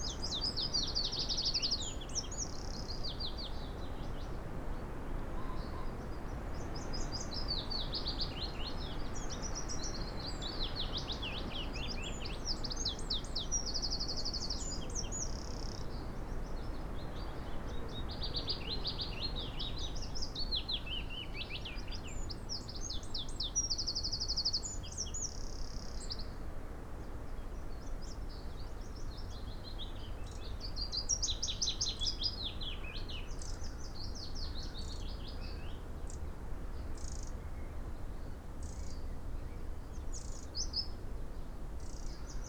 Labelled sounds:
Willow Warbler (Phylloscopus trochilus)
- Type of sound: song